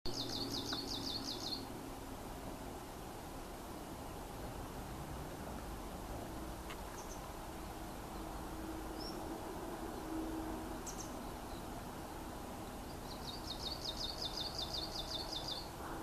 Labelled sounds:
Kamchatka Leaf Warbler (Phylloscopus examinandus)
- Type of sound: song
- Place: Petropavlovsk-Kamchatskiy, gorod Petropavlovsk-Kamchatskiy, Kamchatskiy kray, Russian Federation
- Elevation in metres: 10
- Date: 2012-06-24 08:00
- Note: Song (only a few phrases), high up in a group of broad-leaf trees. Weather overcast, windless